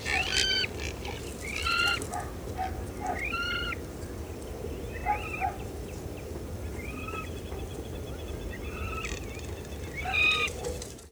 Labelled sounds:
Magnificent Frigatebird (Fregata magnificens)
- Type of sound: flight call
- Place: Ilha do Pontal, Piratininga, Niterói, Brazil
- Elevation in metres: 0
- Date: 2022-08-09 08:25